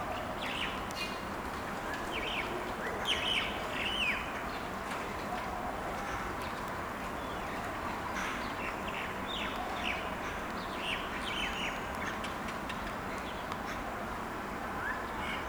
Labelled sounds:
Crested Myna (Acridotheres cristatellus)